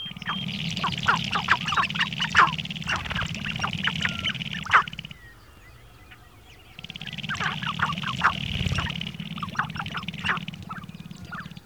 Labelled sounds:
Sharp-tailed Grouse (Tympanuchus phasianellus)
- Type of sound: song
- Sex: male
- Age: adult
- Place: Seney NWR, Schoolcraft, Michigan, United States
- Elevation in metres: 220
- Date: 2012-04-22 07:00